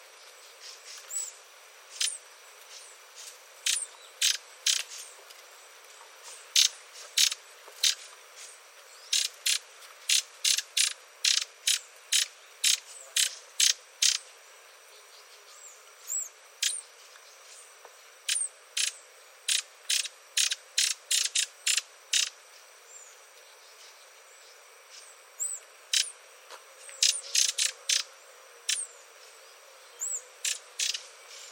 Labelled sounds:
Emperor Fairywren (Malurus cyanocephalus)
- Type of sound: call
- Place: Sorong Timur, Kota Sorong, Papua Barat, Indonesia
- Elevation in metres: 140
- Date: 2017-09-09 15:00